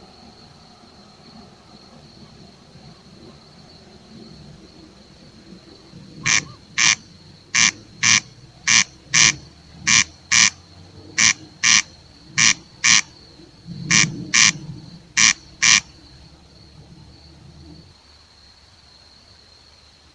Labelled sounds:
Corn Crake (Crex crex)
- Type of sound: song